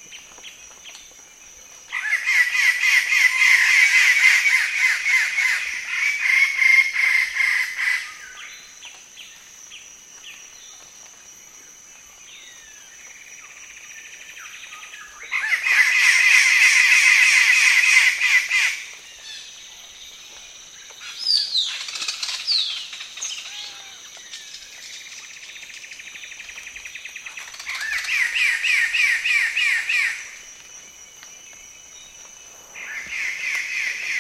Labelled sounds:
Standardwing (Semioptera wallacii)